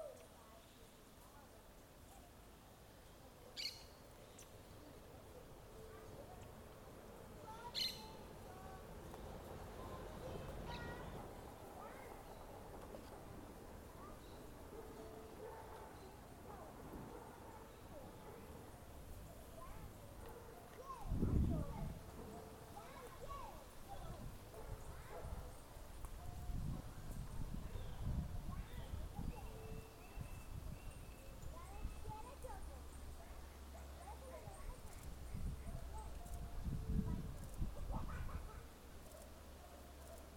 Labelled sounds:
Orange-chinned Parakeet (Brotogeris jugularis)
- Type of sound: call